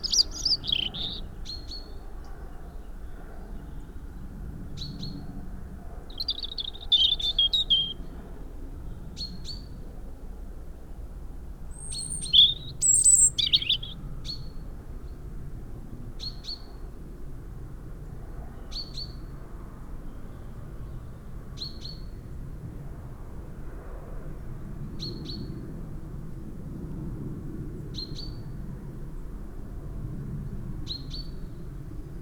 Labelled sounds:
European Robin (Erithacus rubecula)
- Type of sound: song
- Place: Ryedale District (near West Lutton), North Yorkshire, England, United Kingdom
- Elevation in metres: 100
- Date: 2018-01-22 08:23